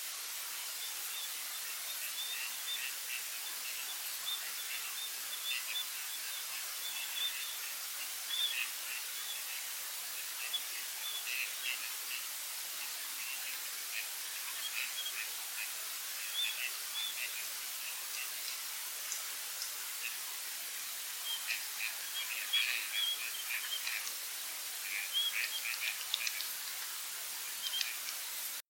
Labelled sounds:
Gadwall (Mareca strepera)
- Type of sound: flight call, nocturnal flight call
- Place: Thorncombe Street, Surrey, England, United Kingdom
- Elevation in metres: 110
- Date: 2018-09-01 01:48
- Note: Small flock